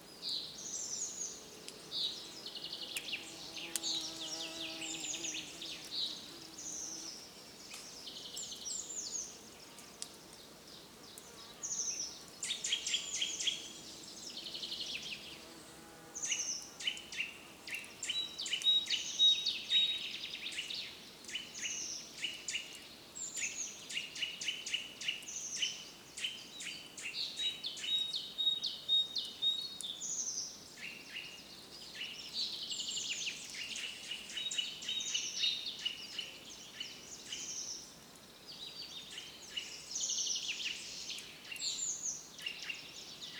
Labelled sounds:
Great Tit (Parus major)
- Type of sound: song